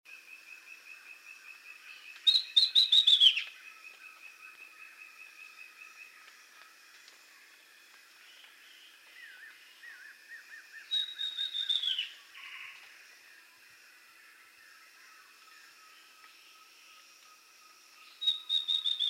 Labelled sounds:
Southern Chestnut-tailed Antbird (Sciaphylax hemimelaena)
- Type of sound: call, duet, song
- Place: Parque Estadual Chandless, Santa Rosa do Purus, Acre, Brazil
- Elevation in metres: 220
- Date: 2008-08-06 08:30
- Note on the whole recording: DCB 627-12, the longest phrase in the duet by female, at 0:42